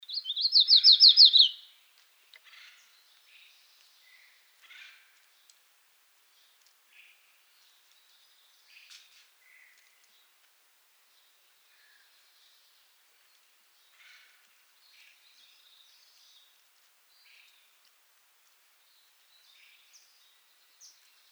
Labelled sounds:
Painted Whitestart (Myioborus pictus)
- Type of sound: song
- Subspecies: pictus
- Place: South Fork Cave Creek Canyon, Chiricahua Mountains, Cochise County, Arizona, United States
- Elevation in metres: 1500
- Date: 2016-05-28 06:34
- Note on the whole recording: Individual No 3 recorded today; singing while foraging